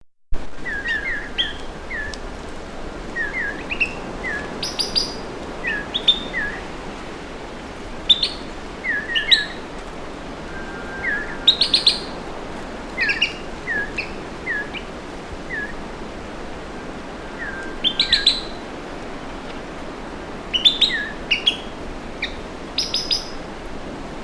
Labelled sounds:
Chestnut-rumped Woodcreeper (Xiphorhynchus pardalotus)
- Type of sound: call
- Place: Caracaraí, Roraima, Brazil
- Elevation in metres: 700
- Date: 2016-02-02 08:00